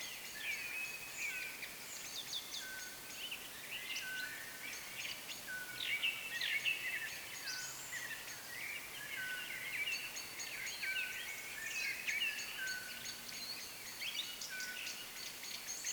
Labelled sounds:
Eurasian Pygmy Owl (Glaucidium passerinum)
- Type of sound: song
- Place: Nanchez, Jura, Bourgogne-Franche-Comté, France
- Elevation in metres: 1000
- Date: 2021-03-26 23:00